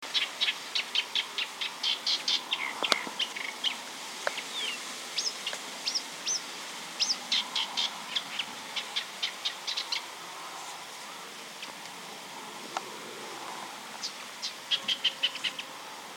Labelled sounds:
African Reed Warbler (Acrocephalus baeticatus)
- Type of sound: song
- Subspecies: baeticatus
- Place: Benfontijn Gamereserve, Lejweleputswa, Free State, South Africa
- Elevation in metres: 1200
- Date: 2013-02-03